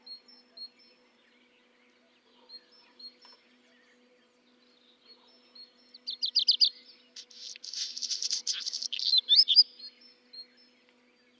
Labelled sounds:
Black Redstart (Phoenicurus ochruros)
- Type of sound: song